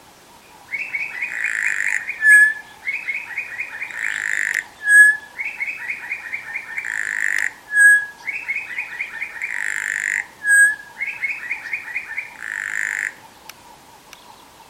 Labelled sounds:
Bokmakierie (Telophorus zeylonus)
- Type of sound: duet, song
- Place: Breede River DC, Cape Winelands, Western Cape, South Africa
- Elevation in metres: 440
- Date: 2017-05-07 12:36
- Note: grrr too! in antiphonal duet with wheetwheetwheetwheetwheet